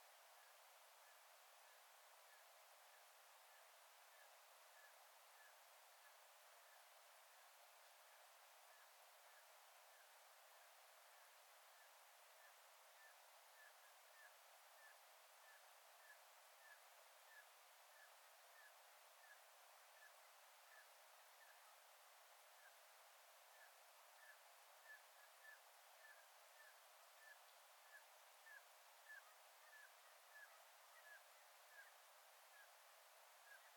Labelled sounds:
Common Scoter (Melanitta nigra)
- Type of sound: nocturnal flight call